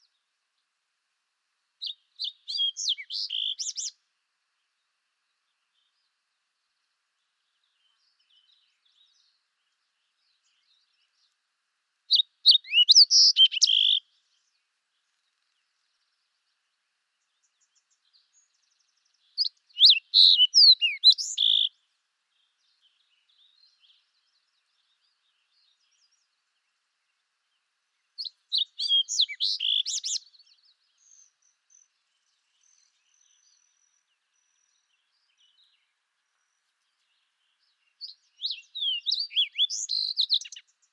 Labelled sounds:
Slate-colored Fox Sparrow (Passerella schistacea)
- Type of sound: song